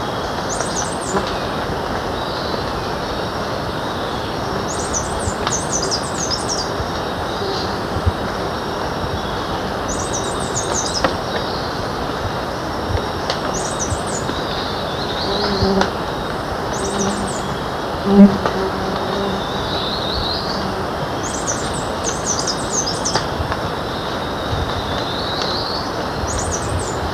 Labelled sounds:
Pale-tailed Barbthroat (Threnetes leucurus)
- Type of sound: song
- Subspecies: cervinicauda
- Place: Morona-Santiago: e-slope Cord. de Cutucú: Uuntsuants, Ecuador
- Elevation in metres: 650
- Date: 2002-01-22 6:35